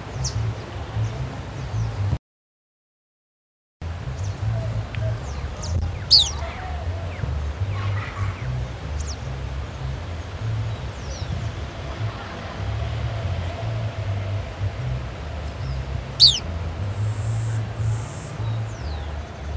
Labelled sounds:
Coopmans's Elaenia (Elaenia brachyptera)
- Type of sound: call